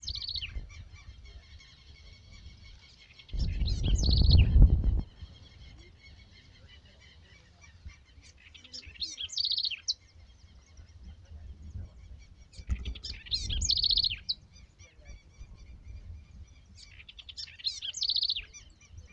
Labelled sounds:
House Wren (Troglodytes aedon)
- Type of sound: song
- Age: adult
- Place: Barra do Quaraí, Rio Grande do Sul, Brazil
- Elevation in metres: 60
- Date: 2018-10-15 10:30